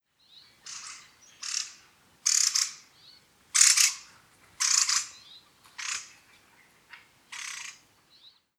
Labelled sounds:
Mistle Thrush (Turdus viscivorus)
- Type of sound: alarm call
- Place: Stor-Bränntjärnmyran, Vindeln Municipality, Västerbottens län, Sweden
- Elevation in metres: 220
- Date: 2021-09-19 13:00